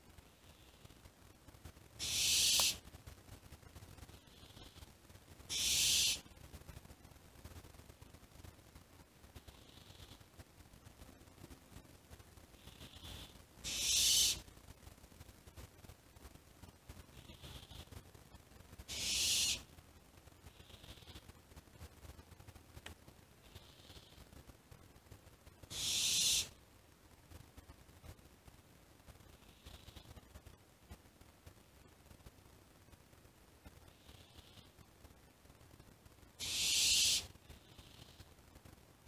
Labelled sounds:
Australian Masked Owl (Tyto novaehollandiae)
- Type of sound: begging call